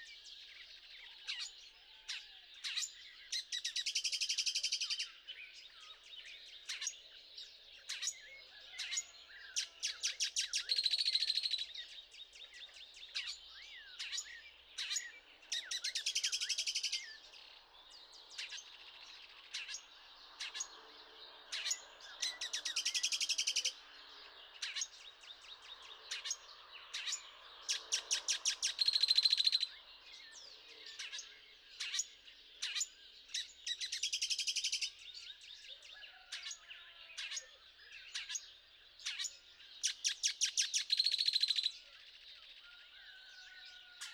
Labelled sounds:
White-throated Towhee (Melozone albicollis)
- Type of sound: song